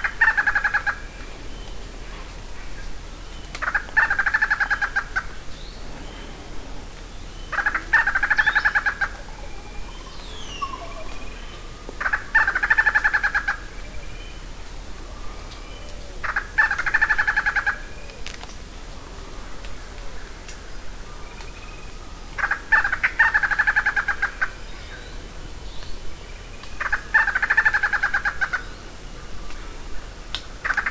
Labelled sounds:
Bananal Antbird (Cercomacra ferdinandi)
- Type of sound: song